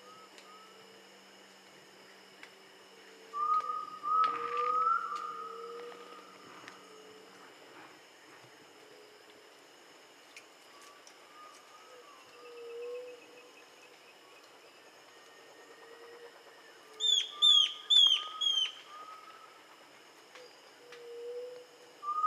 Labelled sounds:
Dusky-capped Woodcreeper (Lepidocolaptes fuscicapillus)
- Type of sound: song